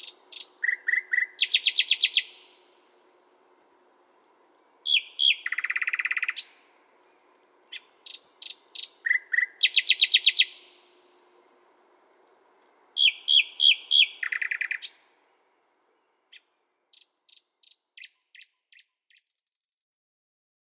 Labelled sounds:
Common Nightingale (Luscinia megarhynchos)
- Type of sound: song